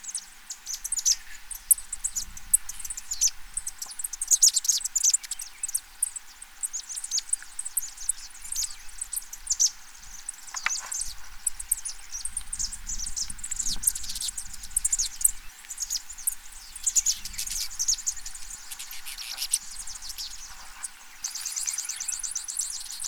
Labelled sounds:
Grassland Yellow Finch (Sicalis luteola)